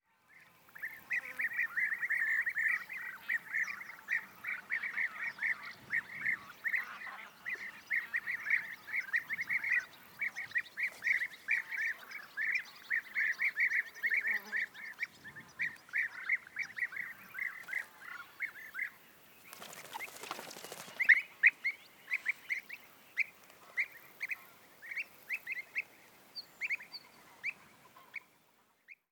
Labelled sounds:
European Bee-eater (Merops apiaster)
- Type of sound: call, flight call
- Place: Jurilovca, Jurilovca, Tulcea, Romania
- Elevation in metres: 0
- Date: 2023-07-03 18:33